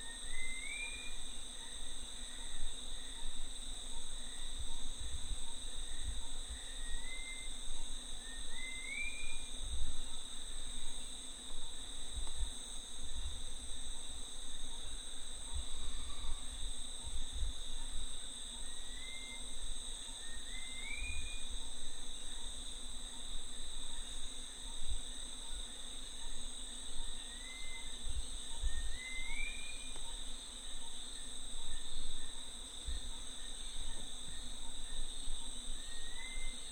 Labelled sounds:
Fraser's Rufous Thrush (Stizorhina fraseri)
- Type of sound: song